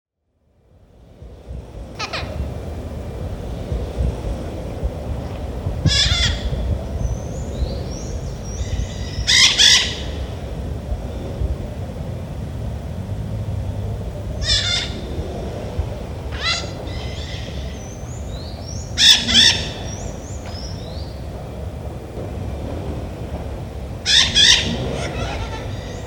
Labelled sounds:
Red-shouldered Macaw (Diopsittaca nobilis)
- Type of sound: call
- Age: adult
- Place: Vila Aricanduva, São Paulo, São Paulo, Brazil
- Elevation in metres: 750
- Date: 2020-09-11 05:37
- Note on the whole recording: Four birds perched on eletricity cables nearby dormitory in a church. Recorded with cell phone and homemade parabolic